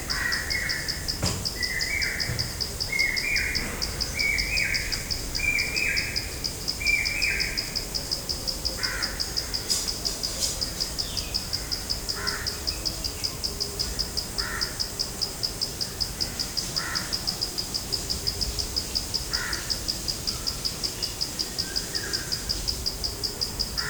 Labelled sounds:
Common Hawk-Cuckoo (Hierococcyx varius)
- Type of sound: call
- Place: Nilambur, Malappuram, Kerala, India
- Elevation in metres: 30
- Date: 2018-04-22 13:00